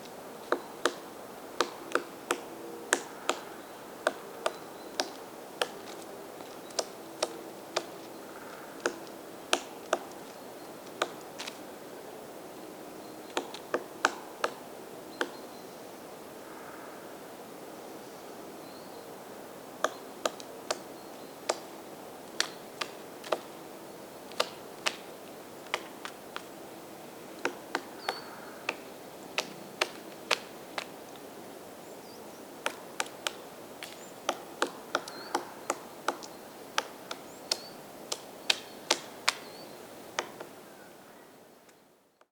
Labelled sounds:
Black Woodpecker (Dryocopus martius)
- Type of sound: pecking